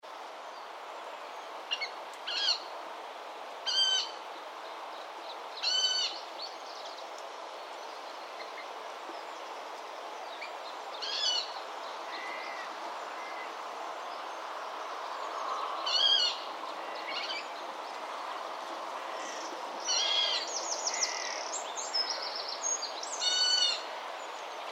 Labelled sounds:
Water Rail (Rallus aquaticus)
- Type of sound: call
- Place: Veiga da Cruz, Brañas de Laíño, Dodro, A Coruña, Galicia, Spain
- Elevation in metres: 0
- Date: 2022-03-08 12:00
- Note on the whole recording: HPF 800 Hz